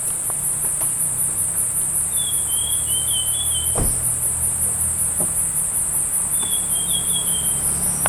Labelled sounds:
Pale Blue Flycatcher (Cyornis unicolor)
- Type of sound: song
- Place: Cangar-Tahura Raden Soerjo, East Java, Indonesia
- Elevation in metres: 1600
- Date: 2017-09-04 08:00